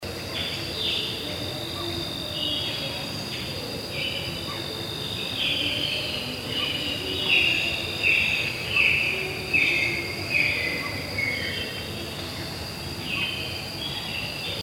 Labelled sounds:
Strong-billed Woodcreeper (Xiphocolaptes promeropirhynchus)
- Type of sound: song
- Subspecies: sanctaemartae
- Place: Magdalena: San Lorenzo ridge, Sierra Nevada de Santa Marta, Colombia
- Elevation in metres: 1775
- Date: 2007-02-11 18:15
- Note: Humid forest. Krabbe (2008) cut 2. Tape reference: B 380